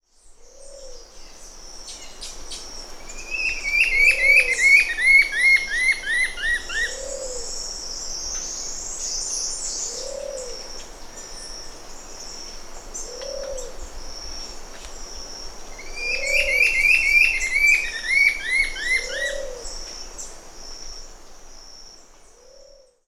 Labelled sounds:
Brown-billed Scythebill (Campylorhamphus pusillus)
- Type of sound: song
- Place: Montezuma Peak Road, Pueblo Rico, Risaralda, W Andes - Tatama National Park, Colombia
- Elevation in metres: 1700